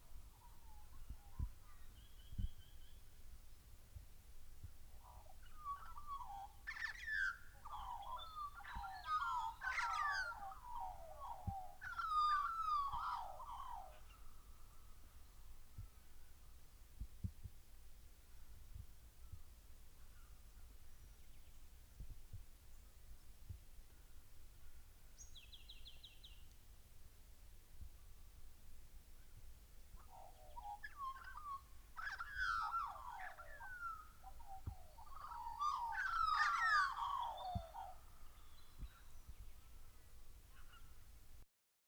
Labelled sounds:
Australian Magpie (Gymnorhina tibicen)